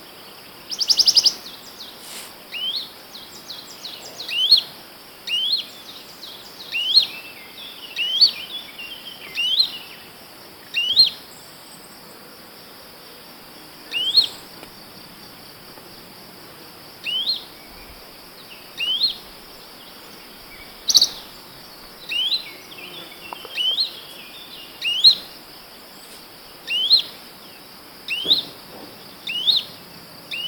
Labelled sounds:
Western Bonelli's Warbler (Phylloscopus bonelli)